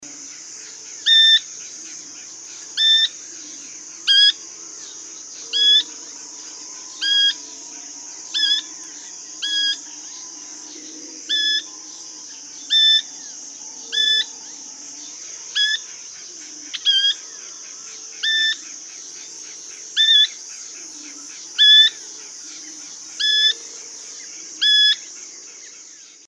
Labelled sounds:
White-lored Spinetail (Synallaxis albilora)
- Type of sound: call
- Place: Pousada Araras, Pantanal, MT, Brazil
- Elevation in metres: 120
- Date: 2003-12-04 04:51
- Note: Seasonally flooded pasture and gallery forest. In the distance Black Howler Monkey (Alouatta caraya)